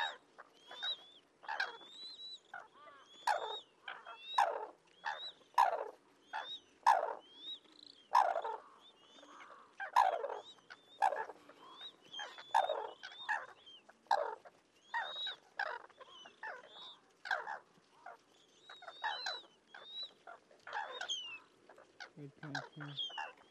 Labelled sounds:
Red-crowned Crane (Grus japonensis)
- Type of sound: call